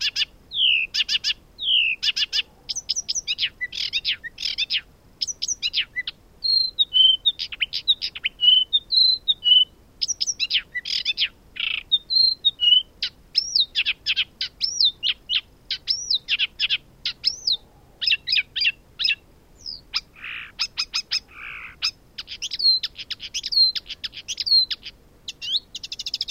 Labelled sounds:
Blyth's Reed Warbler (Acrocephalus dumetorum)
- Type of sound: song